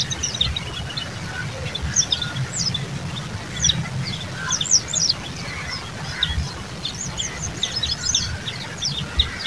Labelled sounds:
Citrine Wagtail (Motacilla citreola)
- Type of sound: flight call, song
- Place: Chennai, Kanchipuram, Tamil Nadu, India
- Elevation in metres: 20
- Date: 2020-01-04 08:30